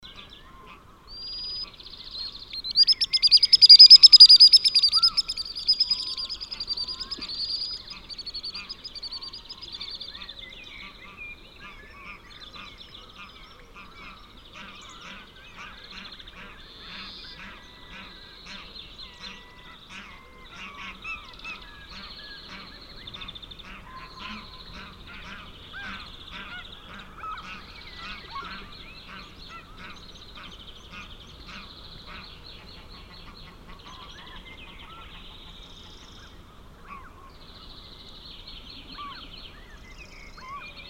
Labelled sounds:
Common Sandpiper (Actitis hypoleucos)
- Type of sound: call, flight call, song
- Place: Dervaig, Argyll and Bute, Scotland, United Kingdom
- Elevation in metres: 0
- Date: 2008-04-21 06:20